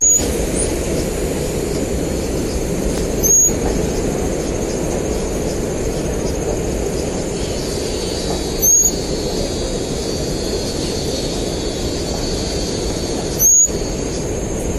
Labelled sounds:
Chestnut-backed Tanager (Stilpnia preciosa)
- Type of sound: song
- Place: Santa Teresa, Rocha, Uruguay
- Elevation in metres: 20
- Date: 2012-01-31 12:00